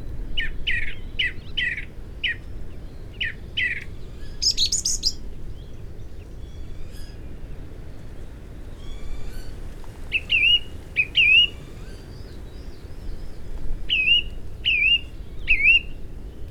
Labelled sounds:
Song Thrush (Turdus philomelos)
- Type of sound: song